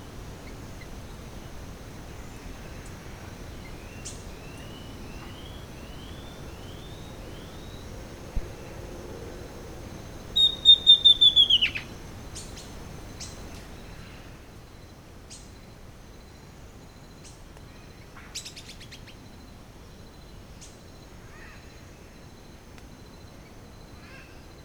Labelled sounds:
Southern Chestnut-tailed Antbird (Sciaphylax hemimelaena)
- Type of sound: song